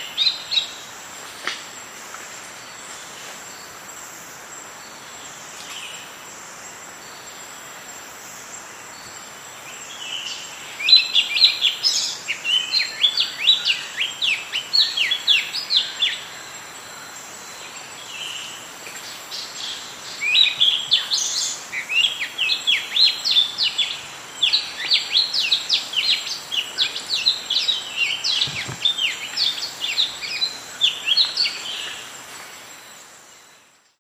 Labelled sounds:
Green-backed Flycatcher (Ficedula elisae)
- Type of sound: song